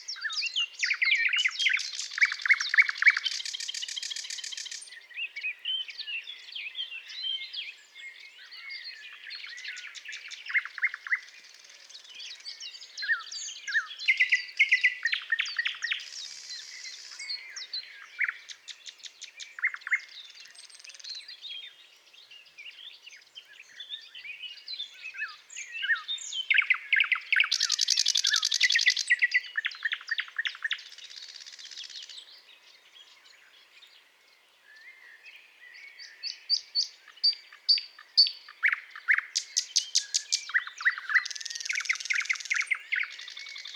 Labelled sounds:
Thrush Nightingale (Luscinia luscinia)
- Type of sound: song